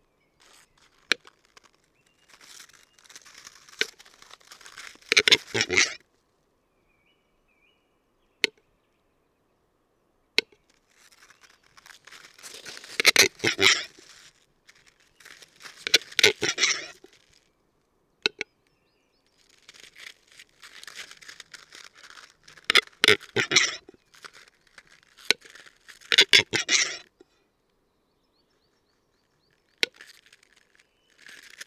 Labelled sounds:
Western Capercaillie (Tetrao urogallus)
- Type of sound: song